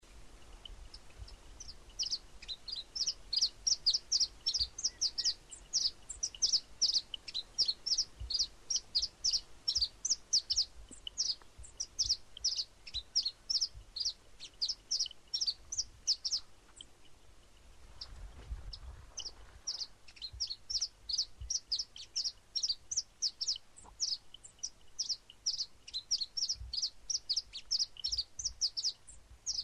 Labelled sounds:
Glossy Flowerpiercer (Diglossa lafresnayii)
- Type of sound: call, song
- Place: Reserva Tapichalaca, Valladolid, Zamora-Chinchipe, Ecuador
- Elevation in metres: 2850
- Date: 2005-12-20 12:00
- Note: at the treeline